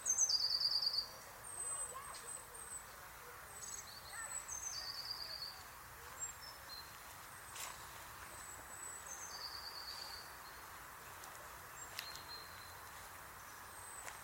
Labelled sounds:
Eurasian Blue Tit (Cyanistes caeruleus)
- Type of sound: song
- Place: Dommelplantsoen, Eindhoven, Noord-Brabant, Netherlands
- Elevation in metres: 20
- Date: 2020-09-11 10:04